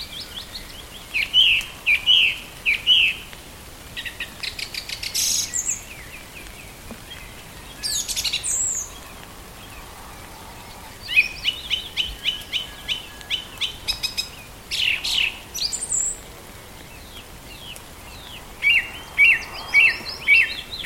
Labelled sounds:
Song Thrush (Turdus philomelos)
- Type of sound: song